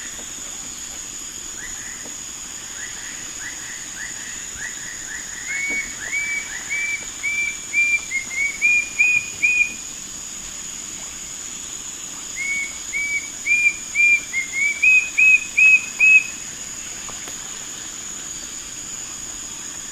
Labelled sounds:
Banded Bay Cuckoo (Cacomantis sonneratii)
- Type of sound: song